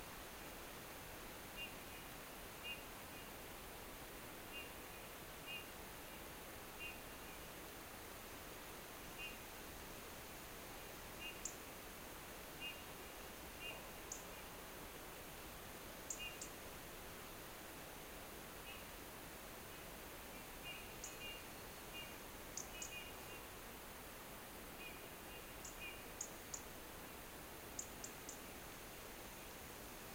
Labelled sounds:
Eurasian Bullfinch (Pyrrhula pyrrhula)
- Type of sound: call
- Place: Dubrava, Brescki rajon, Brest Region, Belarus
- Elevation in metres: 160
- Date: 2021-10-21 14:47